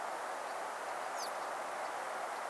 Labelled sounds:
Common Reed Bunting (Emberiza schoeniclus)
- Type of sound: call
- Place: Gemeinde Koblach (near Koblach), Feldkirch District, Vorarlberg, Austria
- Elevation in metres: 420
- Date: 2022-09-01 09:15
- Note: call No. 6 of recording XC746455